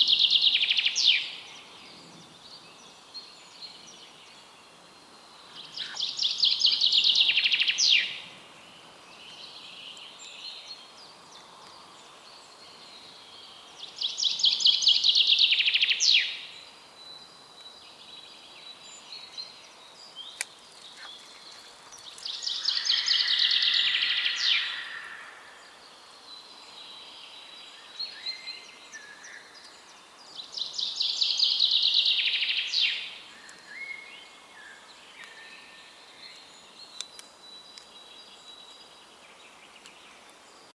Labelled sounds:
Common Chaffinch (Fringilla coelebs)
- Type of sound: song